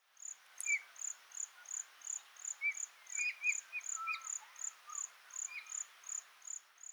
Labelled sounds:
Neumann's Starling (Onychognathus neumanni)
- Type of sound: call
- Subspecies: neumanni
- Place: Campement Kangaba, Koulikoro, Mali
- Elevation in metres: 400
- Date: 2016-01-10 09:30
- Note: Two or three birds calling before flying off